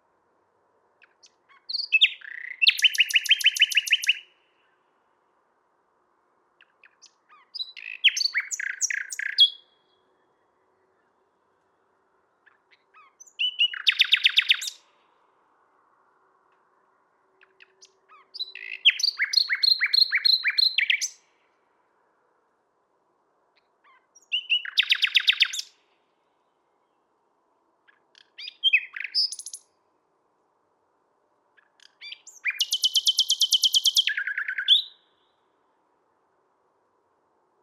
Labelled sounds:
Common Nightingale (Luscinia megarhynchos)
- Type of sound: song